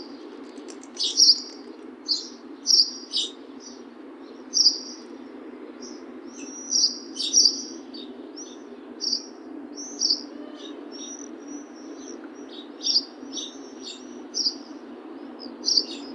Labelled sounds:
House Sparrow (Passer domesticus)